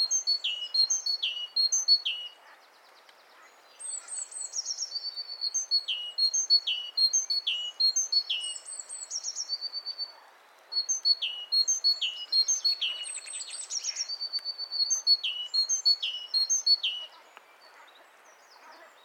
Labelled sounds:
Great Tit (Parus major)
- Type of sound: song